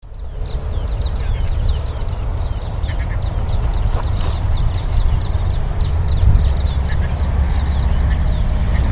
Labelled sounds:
Common Waxbill (Estrilda astrild)
- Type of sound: flight call
- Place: Klein Kranz, Wilderness, Southern Cape., South Africa
- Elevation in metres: 22
- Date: 2011-06-03